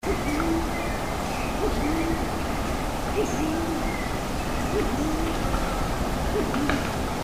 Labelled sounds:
Band-tailed Pigeon (Patagioenas fasciata)
- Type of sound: song
- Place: Montitlán, Cuauhtémoc Municipality, Colima, Colima, Mexico
- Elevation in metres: 2000
- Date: 2021-04-16 20:36
- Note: Recorté y subí audio, habitat de pino-encino